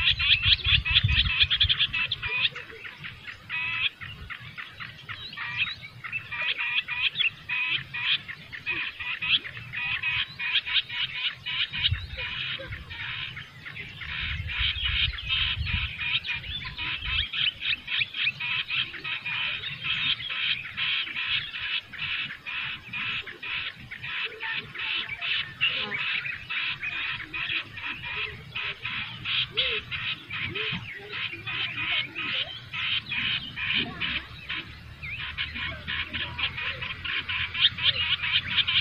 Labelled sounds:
Upcher's Warbler (Hippolais languida)